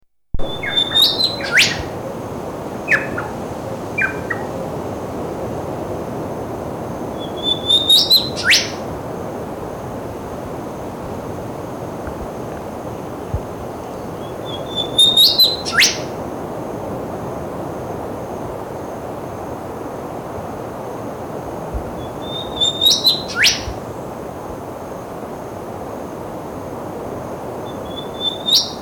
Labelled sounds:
Tongan Whistler (Pachycephala jacquinoti)
- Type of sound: song
- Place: Mtulaaina Lookout, Holonga Village, Vava'u Island, Tonga
- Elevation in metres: 85
- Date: 2010-09-15